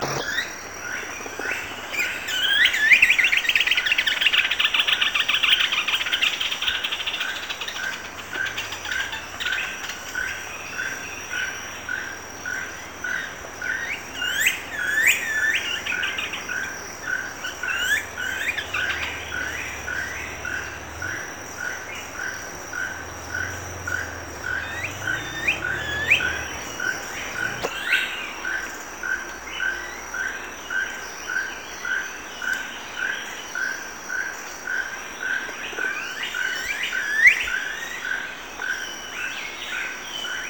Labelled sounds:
Northern Barred Woodcreeper (Dendrocolaptes sanctithomae)
- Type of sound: song
- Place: Palenque ruins, Chiapas, Mexico
- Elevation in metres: 50
- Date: 1998-11-21 07:00
- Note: ID certainty 100%. (Archiv. tape 70 side B track 15 seq. B)